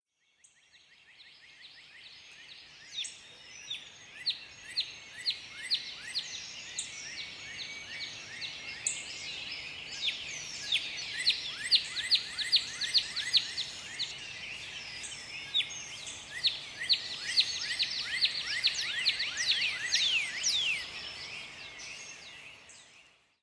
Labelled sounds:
Northern Cardinal (Cardinalis cardinalis)
- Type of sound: song
- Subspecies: floridanus
- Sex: male
- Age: adult
- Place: Skidaway Island, Chatham County, GA USA, United States
- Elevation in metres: 0
- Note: I have heard this sound primarily in thw early morning hours. A sort of a dawn song, if you will. It is sung in spring and summer. For lack of a better description I think of it as 'birdie, birdie, birdie...'